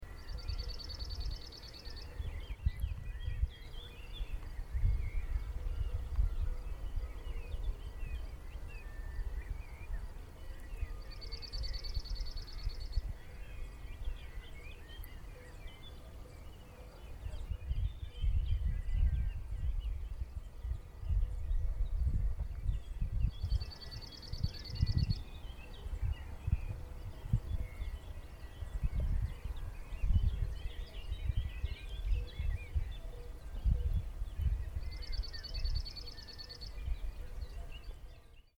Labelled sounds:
Cirl Bunting (Emberiza cirlus)
- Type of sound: song
- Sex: male
- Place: Le Paray, Thoiry, Ain, France
- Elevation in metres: 650
- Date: 2009-06-16 20:30